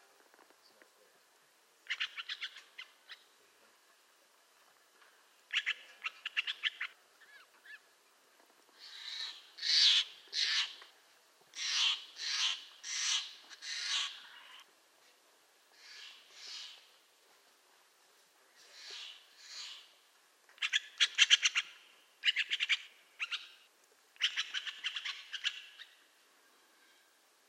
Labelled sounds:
Steller's Jay (Cyanocitta stelleri)
- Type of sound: call